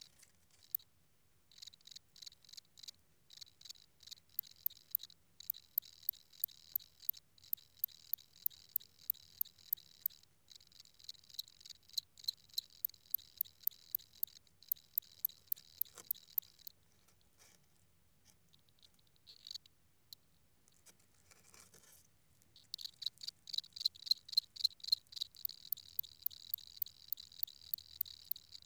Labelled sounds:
Field Cricket (Gryllus campestris)
- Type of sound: courtship song